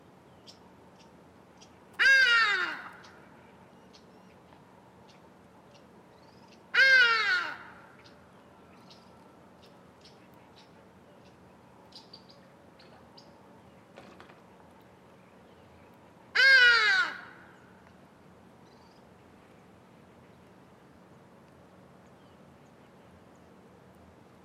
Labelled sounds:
Hadada Ibis (Bostrychia hagedash)
- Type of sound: call
- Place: Port Alfred, Western District, Eastern Cape, South Africa
- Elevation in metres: 80
- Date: 2017-06-25 11:30
- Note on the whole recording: Bird seen calling from a large tree near a river in winter